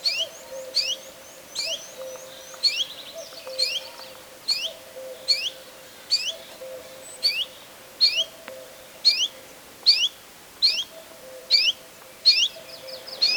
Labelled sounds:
Common Chiffchaff (Phylloscopus collybita)
- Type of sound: alarm call